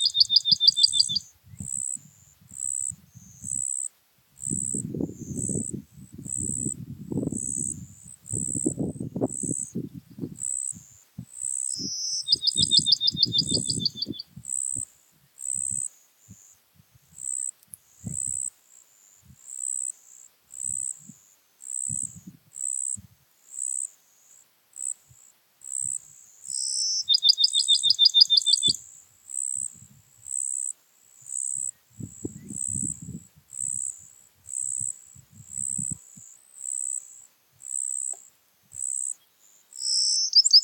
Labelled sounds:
Bachman's Sparrow (Peucaea aestivalis)
- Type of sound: song